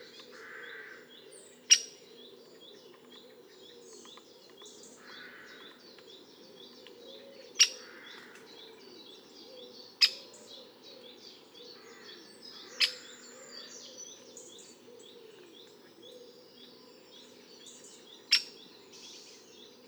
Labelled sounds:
Great Spotted Woodpecker (Dendrocopos major)
- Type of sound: call